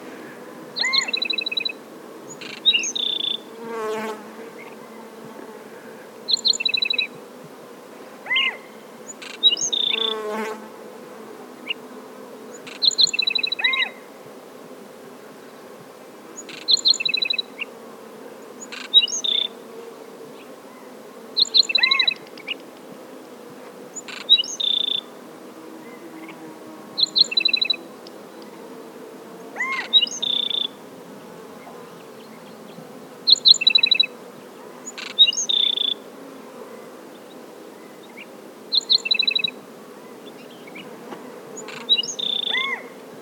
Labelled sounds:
Black-throated Sparrow (Amphispiza bilineata)
- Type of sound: call
- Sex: male
- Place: Bob's Gap, Los Angeles County, California, United States
- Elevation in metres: 1200
- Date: 2020-04-26 09:17
- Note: Recorded in Joshua tree-juniper woodland.. Equipment: Sony PCM-M10 recorder, Sennheiser ME62 microphone, and a Telinga 22 inch parabola hand-held